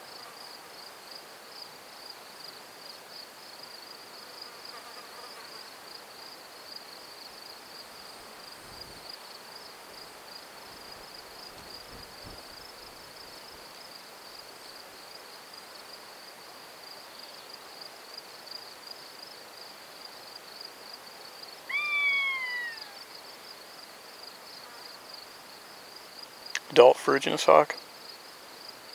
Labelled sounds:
Ferruginous Hawk (Buteo regalis)
- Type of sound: call